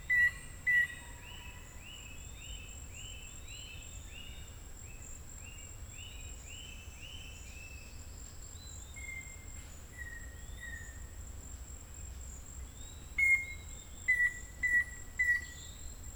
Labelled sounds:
Black-faced Antthrush (Formicarius analis)
- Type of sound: song